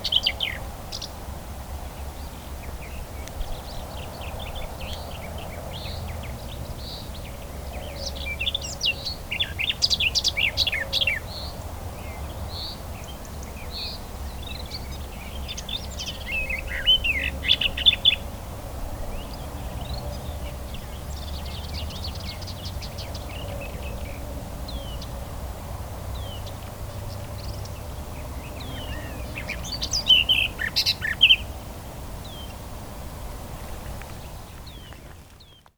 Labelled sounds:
Garden Warbler (Sylvia borin)
- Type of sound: song